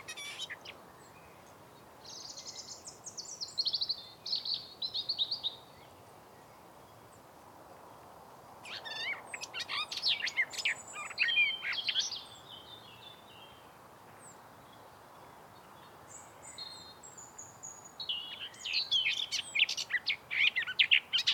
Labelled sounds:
Garden Warbler (Sylvia borin)
- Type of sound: song